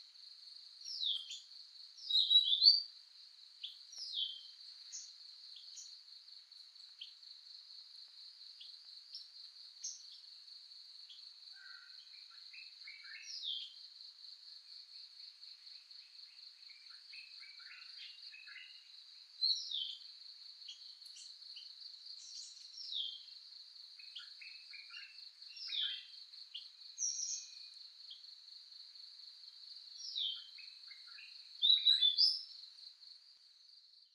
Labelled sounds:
Grey-headed Canary-flycatcher (Culicicapa ceylonensis)
- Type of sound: call